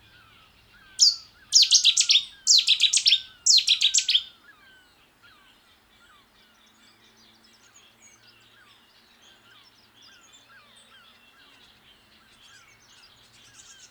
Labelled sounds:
Cetti's Warbler (Cettia cetti)
- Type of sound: song
- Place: Exminster, Devon, England, United Kingdom
- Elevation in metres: 0
- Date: 2019-06-06 07:29